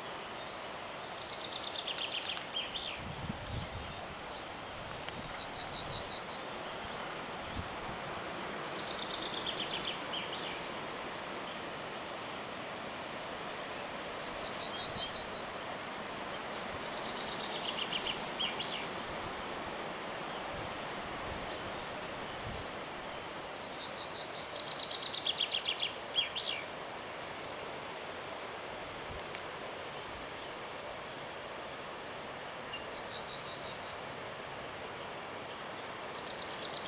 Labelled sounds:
Yellowhammer (Emberiza citrinella)
- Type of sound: song